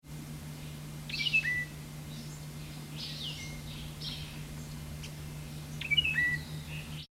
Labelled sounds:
White-bellied Wren (Uropsila leucogastra)
- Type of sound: song
- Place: Estacion biologica de Chamela, Jalisco, Mexico
- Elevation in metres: 88
- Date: 2010-05-29 9:30
- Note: Bird hopping and singing intermittently high up in a tree. Videotaped